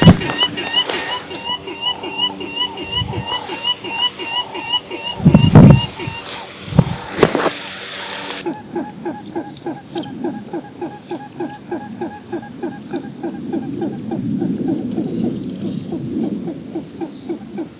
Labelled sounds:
Red-chested Flufftail (Sarothrura rufa)
- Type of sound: call